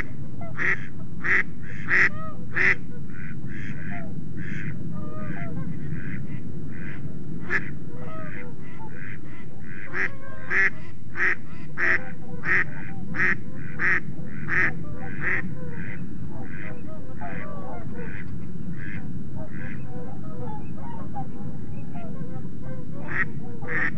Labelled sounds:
Mallard (Anas platyrhynchos)
- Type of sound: call